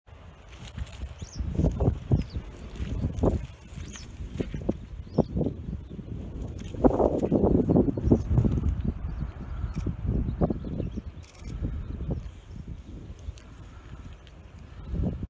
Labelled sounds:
Western Yellow Wagtail (Motacilla flava)
- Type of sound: flight call
- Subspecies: feldegg
- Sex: male
- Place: Grenen, Skagen, Denmark
- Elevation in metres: 0
- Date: 2020-05-22 07:30